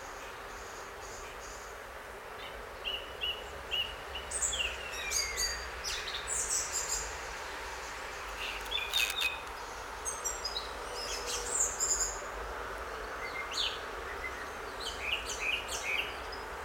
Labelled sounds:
Song Thrush (Turdus philomelos)
- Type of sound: song